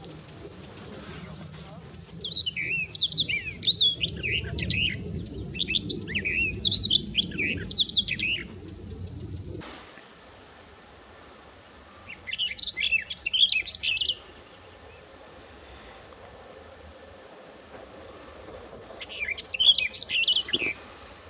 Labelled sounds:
Barred Warbler (Curruca nisoria)
- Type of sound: song